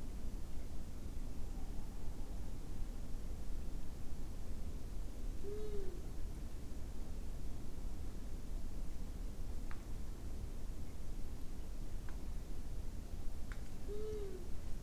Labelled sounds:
Long-eared Owl (Asio otus)